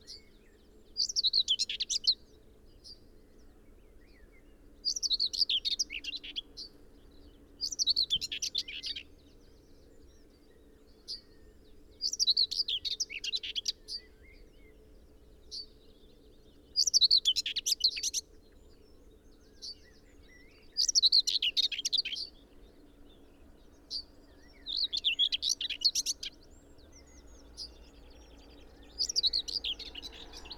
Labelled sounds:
Common Whitethroat (Curruca communis)
- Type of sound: song